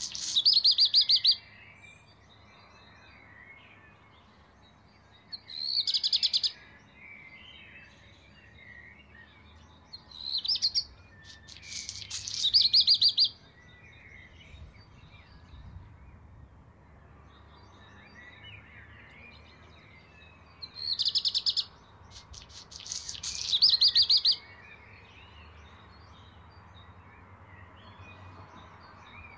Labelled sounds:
Black Redstart (Phoenicurus ochruros)
- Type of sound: song